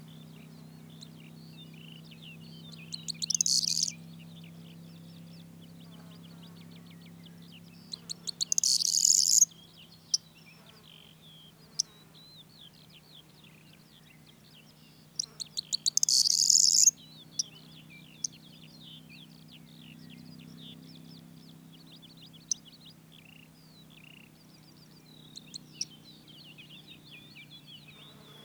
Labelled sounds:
Corn Bunting (Emberiza calandra)
- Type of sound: call, song
- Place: Gmina Rydzyna (near Kąkolewo), Leszno County, Greater Poland Voivodeship, Poland
- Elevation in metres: 110
- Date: 2023-05-23 19:12